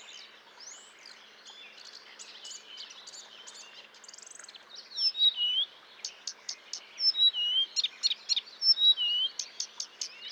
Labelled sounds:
Blyth's Reed Warbler (Acrocephalus dumetorum)
- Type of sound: song